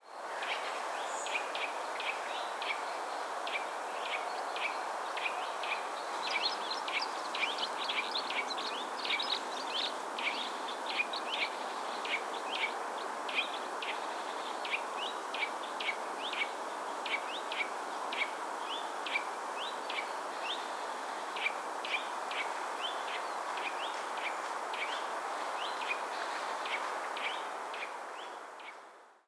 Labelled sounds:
Eurasian Nuthatch (Sitta europaea)
- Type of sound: call
- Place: Broända, Helsinki, Uusimaa, Finland
- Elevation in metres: 0
- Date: 2021-10-17 08:00